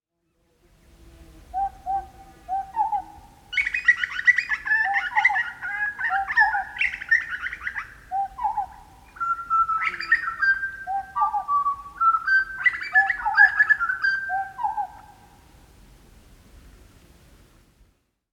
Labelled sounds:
Grey Butcherbird (Cracticus torquatus)
- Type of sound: song
- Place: Mount Moffatt, Maranoa Regional, Queensland, Australia
- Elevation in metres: 650
- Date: 2018-08-22 09:30